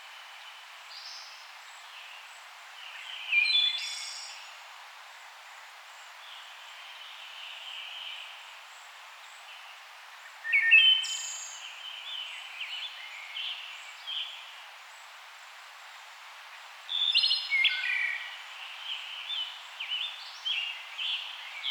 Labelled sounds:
Wood Thrush (Hylocichla mustelina)
- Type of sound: song